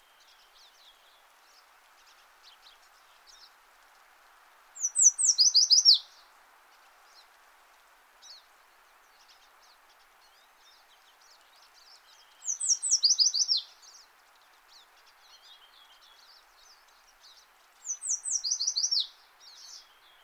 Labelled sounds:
American Yellow Warbler (Setophaga aestiva)
- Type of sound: song